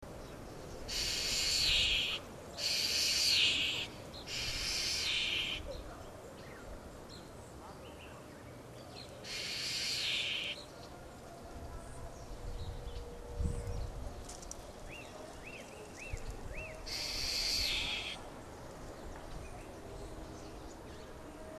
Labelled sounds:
Northern Fiscal (Lanius humeralis)
- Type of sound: call
- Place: Jamhuri Showgrounds, Nairobi, Kenya
- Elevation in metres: 1780
- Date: 2012-02-19